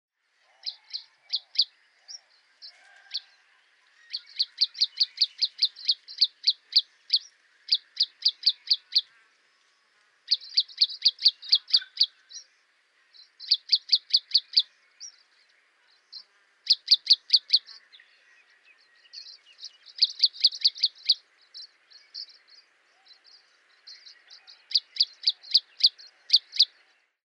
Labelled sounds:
Stout Cisticola (Cisticola robustus)
- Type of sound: call
- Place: Nyachisala Forest, Kakoma, Mwinilunga, Northwestern Province, Zambia
- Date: 2019-09-18 11:30